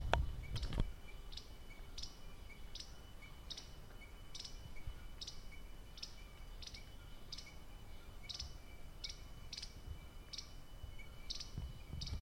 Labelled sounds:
Grey-bellied Tesia (Tesia cyaniventer)
- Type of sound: alarm call, call
- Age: adult
- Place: Sittong Forest, Darjeeling, West Bengal, India
- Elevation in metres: 950
- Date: 2019-12-12 15:00